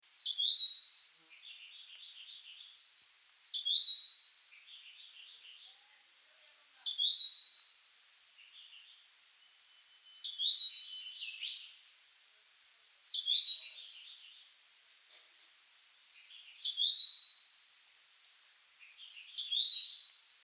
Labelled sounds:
Grey-headed Canary-flycatcher (Culicicapa ceylonensis)
- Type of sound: song
- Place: Jixian, Qinlin mountains, Shaanxi province, China
- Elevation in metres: 800
- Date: 2006-07-02 11:00